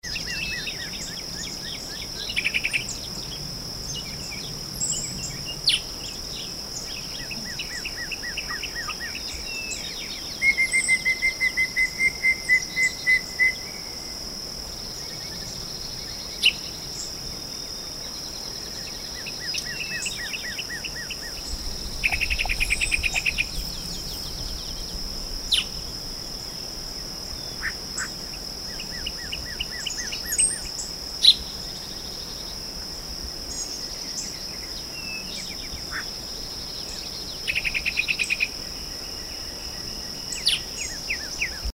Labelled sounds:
Yellow-breasted Chat (Icteria virens)
- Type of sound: call, song
- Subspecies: virens
- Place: Smith Bend, Yuchi Wildlife Management Area, Tennessee, United States
- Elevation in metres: 200
- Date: 2011-06-05
- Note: Purple Martin and House Sparrow call immitation or am I just hearing things